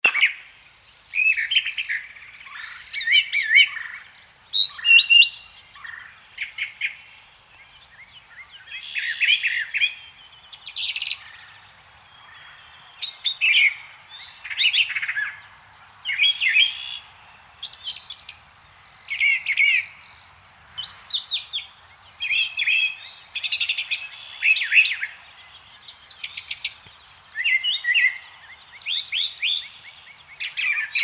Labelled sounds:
Brown Thrasher (Toxostoma rufum)
- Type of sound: song
- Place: Tama (near Burlington), Des Moines, Iowa, United States
- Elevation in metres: 220
- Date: 2019-03-28 09:00
- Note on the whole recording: Atop a tree in woodland adjacent to tall grass prairie, about 50ft away